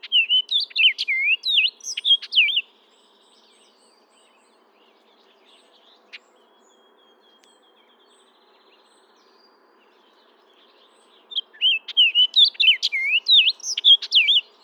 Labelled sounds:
Orchard Oriole (Icterus spurius)
- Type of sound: song